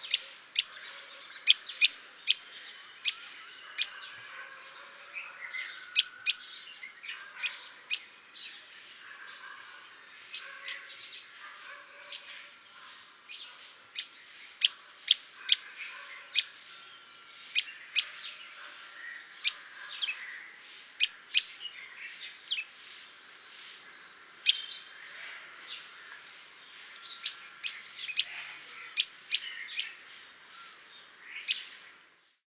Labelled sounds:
Common Tailorbird (Orthotomus sutorius)
- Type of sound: call